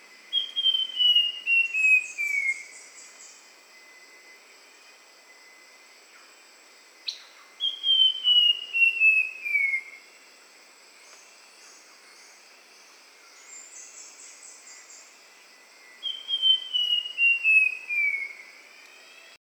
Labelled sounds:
Moustached Babbler (Malacopteron magnirostre)
- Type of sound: song